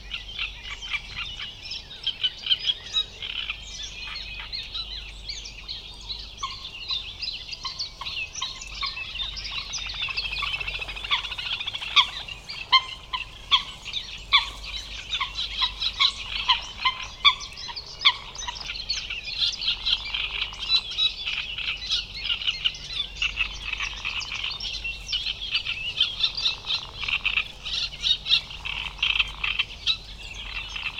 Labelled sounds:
Great Reed Warbler (Acrocephalus arundinaceus)
- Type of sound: song